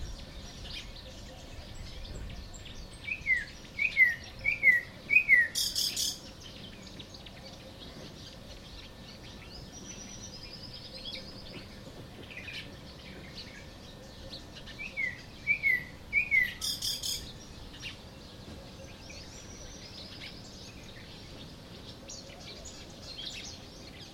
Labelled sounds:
Common Nightingale (Luscinia megarhynchos)
- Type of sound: song